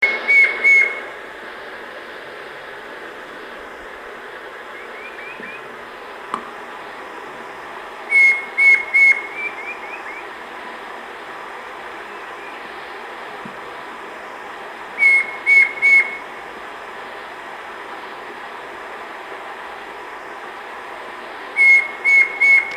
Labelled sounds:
White-bellied Antpitta (Grallaria hypoleuca)
- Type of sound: song
- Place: Arcoiris San Francisco Reserve, Ecuador
- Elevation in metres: 2350
- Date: 1998-10-11 08:00